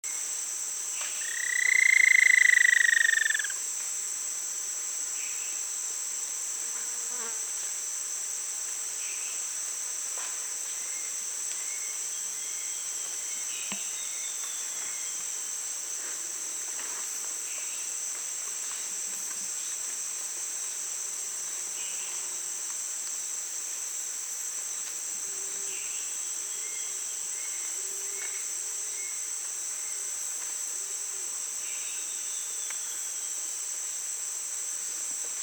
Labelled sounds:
Predicted Antwren (Herpsilochmus praedictus)
- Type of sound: song
- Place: Humaitá, AM. Sítio Boa Fé, Brazil
- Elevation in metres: 60
- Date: 2003-03-26 09:53